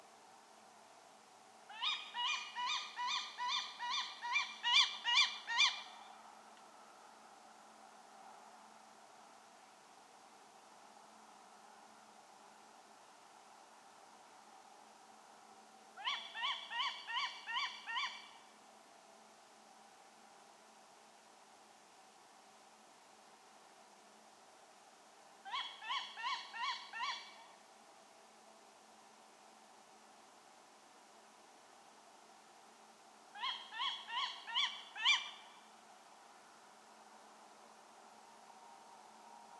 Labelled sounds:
Tawny Owl (Strix aluco)
- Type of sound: call
- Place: Panazol, Haute-Vienne, Nouvelle-Aquitaine, France
- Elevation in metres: 300
- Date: 2020-09-10 02:23